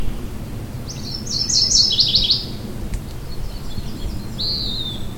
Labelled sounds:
MacGillivray's Warbler (Geothlypis tolmiei)
- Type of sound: song
- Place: Brown's Revine, Butte County, California, United States
- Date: 2010-06-28 07:16
- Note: Habitat: Shrub field